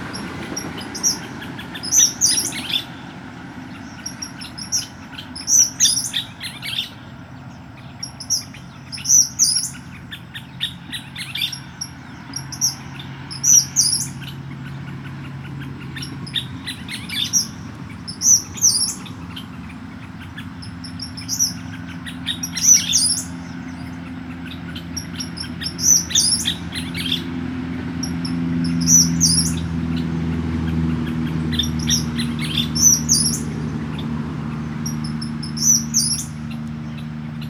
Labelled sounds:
Eastern Kingbird (Tyrannus tyrannus)